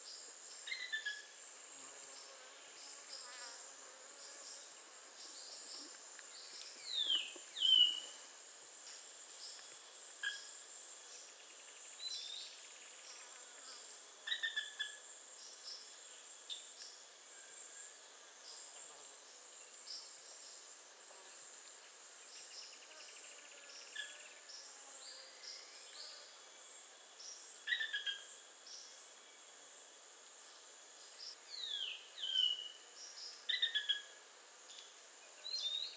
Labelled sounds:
Flammulated Bamboo Tyrant (Hemitriccus flammulatus)
- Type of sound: call
- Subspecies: flammulatus
- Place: Área Protegida y Reserva Natural Aquicuana, near Riberalta, Bolivia
- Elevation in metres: 140
- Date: 2023-10-20 09:59